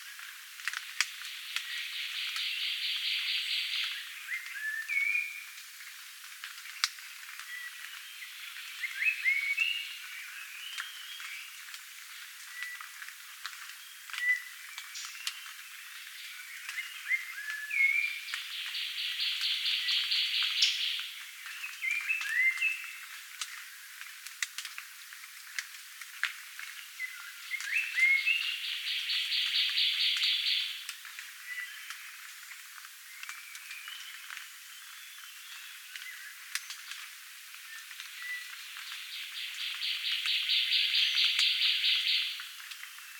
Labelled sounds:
Evergreen Forest Warbler (Bradypterus lopezi)
- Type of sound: song
- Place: Dibililo camp, Mafwemiro forest, Mpwapwa, Dodoma Region, Tanzania
- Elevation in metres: 1972
- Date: 2019-06-03 06:39